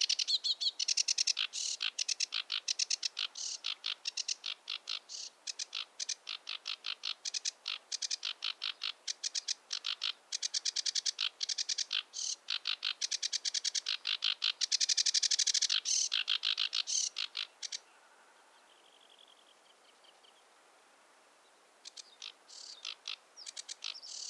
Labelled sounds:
Sedge Warbler (Acrocephalus schoenobaenus)
- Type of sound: song